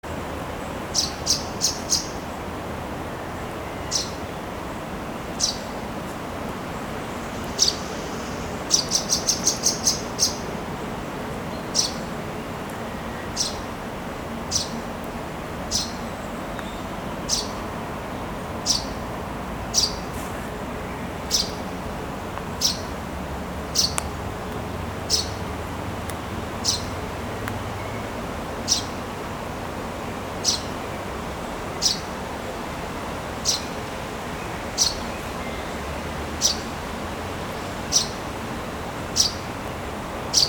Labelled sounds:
Common Chaffinch (Fringilla coelebs)
- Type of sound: begging call
- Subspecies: coelebs
- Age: juvenile
- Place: Cheboksary, gorod Cheboksary, Республика Чувашская - Чувашия, Russian Federation
- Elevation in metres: 190
- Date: 2014-06-17 12:30